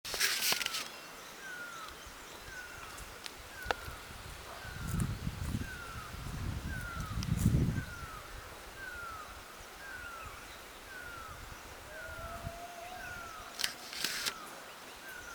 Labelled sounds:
Great Barbet (Psilopogon virens)
- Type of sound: call
- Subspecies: magnificus
- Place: Yuksom, Sikkim, India
- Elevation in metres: 1700
- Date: 2020-03-18 10:35
- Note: Recorded in SONY ICD-PX470